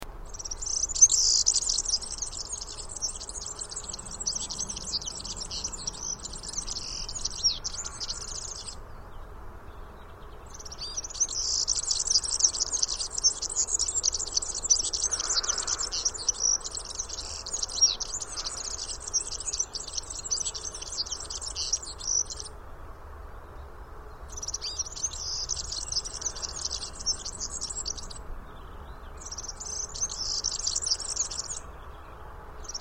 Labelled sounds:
European Serin (Serinus serinus)
- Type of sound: song
- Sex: male
- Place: Monestir de Montserrat, PN, Baix Llobregat, Catalunya, Spain
- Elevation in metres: 700
- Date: 2017-04-10 09:00